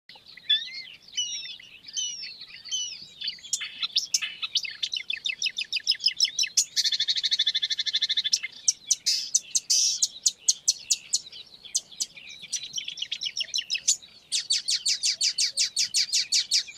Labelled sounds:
Marsh Warbler (Acrocephalus palustris)
- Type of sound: song
- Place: Dahme-Spreewald (near Heidesee), Brandenburg, Germany
- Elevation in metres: 30
- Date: 2018-05-21 05:00